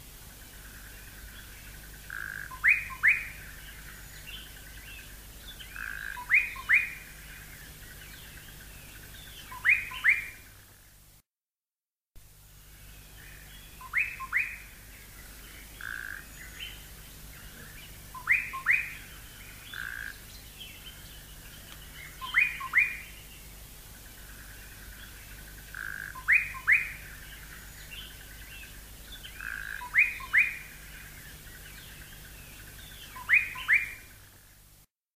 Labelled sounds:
Fülleborn's Boubou (Laniarius fuelleborni)
- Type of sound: call